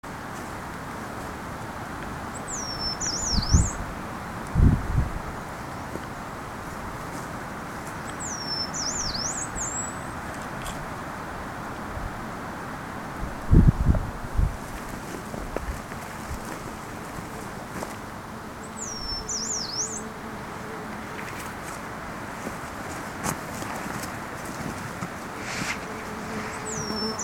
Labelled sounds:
Yellow-browed Warbler (Phylloscopus inornatus)
- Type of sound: song
- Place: Momskiy Natsional'nyy Ulus, Sakha Republic, Russian Federation
- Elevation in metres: 420
- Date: 2021-06-17 09:30